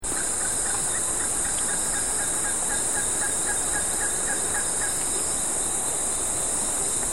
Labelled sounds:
Grey-headed Kite (Leptodon cayanensis)
- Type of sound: song
- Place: Sajta, Cochabamba, Bolivia
- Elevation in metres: 250
- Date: 1994-12-03 7:00
- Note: Not seen. Along a road under construction, freshly cut through terra firme forest